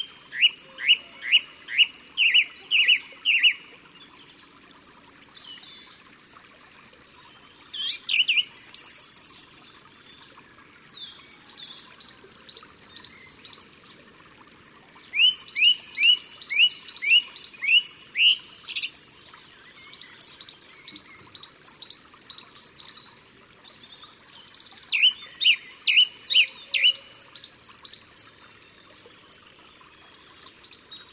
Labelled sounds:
Song Thrush (Turdus philomelos)
- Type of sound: song